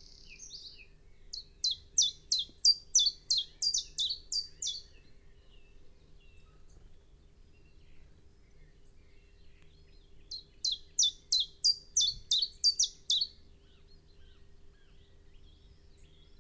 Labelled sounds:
Common Chiffchaff (Phylloscopus collybita)
- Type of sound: song